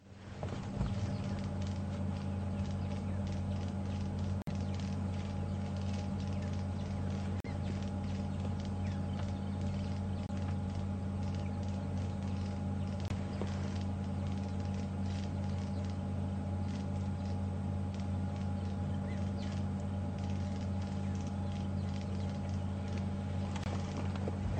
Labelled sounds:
White-crested Helmetshrike (Prionops plumatus)
- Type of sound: call
- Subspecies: poliocephalus
- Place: Sabi Sand Game Reserve (near Kruger Park), Mpumalanga, South Africa
- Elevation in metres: 380
- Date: 2015-02-09 16:20